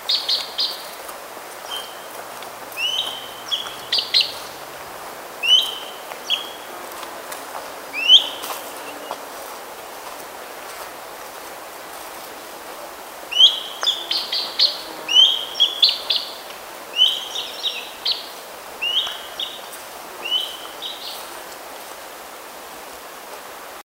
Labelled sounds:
Ashy Drongo (Dicrurus leucophaeus)
- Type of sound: song